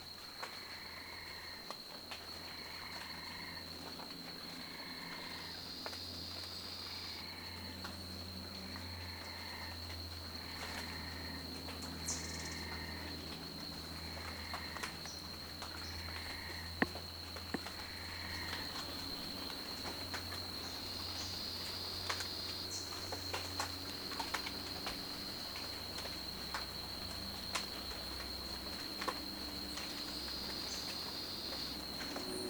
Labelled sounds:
Stiles's Tapaculo (Scytalopus stilesi)
- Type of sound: song
- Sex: male
- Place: Antioquia, Municipio de Yarumal, Vereda Corcovado, carretera entre el Alto de Ventanas y el Cedro, Finca Villa Nueva., Colombia
- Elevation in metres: 2100
- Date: 2013-04-26 08:30
- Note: Ref: OHMYA 6187